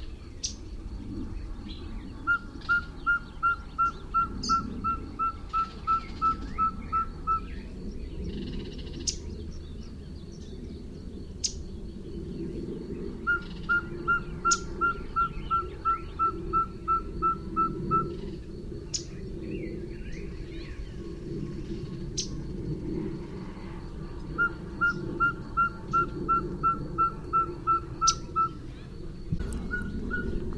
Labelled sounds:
Colima Pygmy Owl (Glaucidium palmarum)
- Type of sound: song